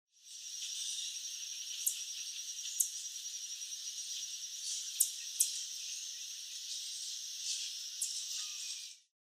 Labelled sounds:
White-necked Jacobin (Florisuga mellivora)
- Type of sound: call
- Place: Reserva Entreaguas, Coello - Cocora, Ibagué, Tolima, Colombia
- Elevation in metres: 1200
- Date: 2017-07-13 17:23